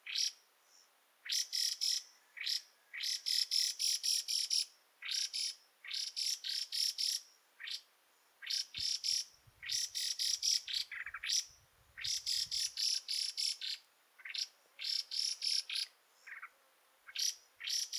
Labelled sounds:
White-browed Laughingthrush (Pterorhinus sannio)
- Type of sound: call